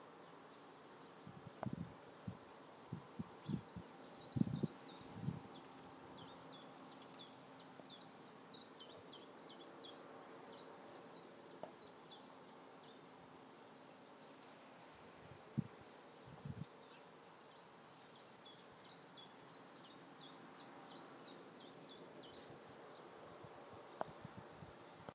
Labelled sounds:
Common Chiffchaff (Phylloscopus collybita)
- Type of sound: song